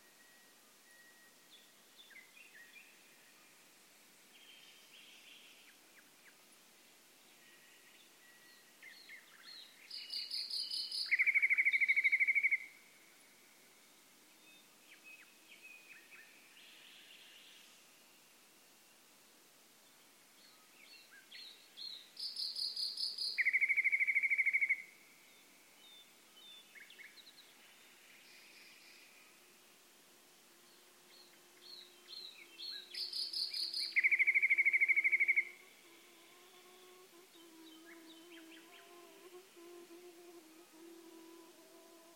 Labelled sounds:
Common Nightingale (Luscinia megarhynchos)
- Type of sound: song